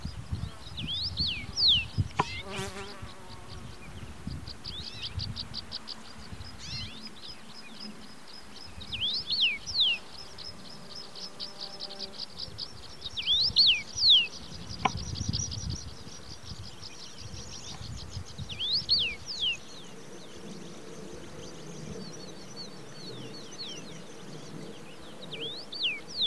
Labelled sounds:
Common Rosefinch (Carpodacus erythrinus)
- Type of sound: song
- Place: Kaler, Armenia
- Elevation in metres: 2300
- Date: 2014-06-05 09:00